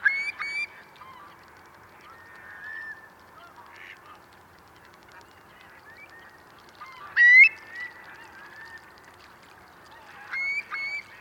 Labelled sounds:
Eurasian Curlew (Numenius arquata)
- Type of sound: call